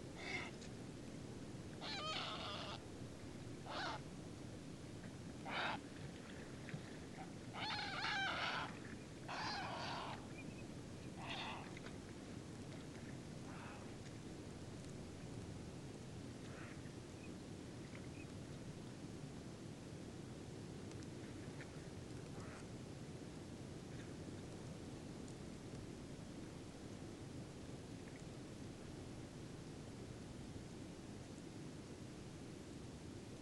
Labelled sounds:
Grey Heron (Ardea cinerea)
- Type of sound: nocturnal flight call